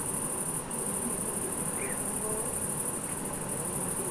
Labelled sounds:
Little Bittern (Ixobrychus minutus)
- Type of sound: nocturnal flight call
- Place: Montpellier, Hérault, Occitanie, France
- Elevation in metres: 40
- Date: 2020-07-19 00:00